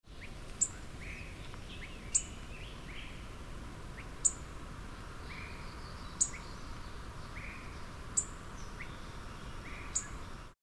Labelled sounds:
Nashville Warbler (Leiothlypis ruficapilla)
- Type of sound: call
- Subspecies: ridgwayi
- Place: Rockport, Skagit Co., WA, United States
- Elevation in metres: 96
- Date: 2009-06-25 10:15